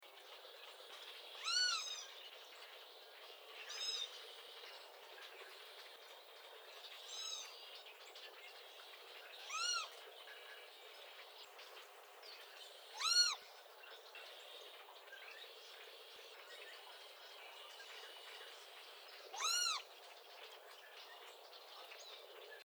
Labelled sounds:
Great Kiskadee (Pitangus sulphuratus)
- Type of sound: call
- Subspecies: texanus
- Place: Salineno, Starr Co., TX, United States
- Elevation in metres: 60
- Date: 2012-02-04 09:08